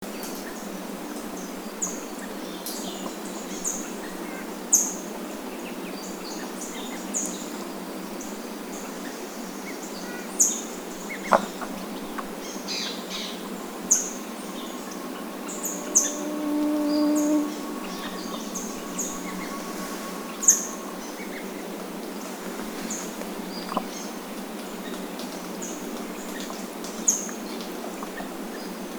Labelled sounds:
Shear-tailed Grey Tyrant (Muscipipra vetula)
- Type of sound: call
- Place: Monte Alegre, Telêmaco Borba, Paraná, Brazil
- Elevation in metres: 850
- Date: 2015-07-23 07:00